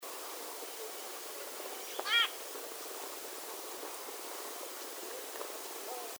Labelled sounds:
Black-vented Oriole (Icterus wagleri)
- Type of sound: call
- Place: Represa Piedra Azul, N of Teotitlan del Valle, Oaxaca, Mexico
- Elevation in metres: 1700
- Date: 2015-01-25 09:30
- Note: A single natural call from a bird foraging in Erythrina flowers in crown of tree about 8m up in otherwise open deciduous semi-arid scrub near lakeshore